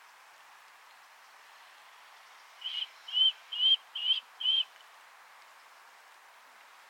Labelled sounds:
Water Rail (Rallus aquaticus)
- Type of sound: call
- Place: Sargé-lès-le-Mans, Sarthe, Pays de la Loire, France
- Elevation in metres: 90
- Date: 2020-12-17 15:00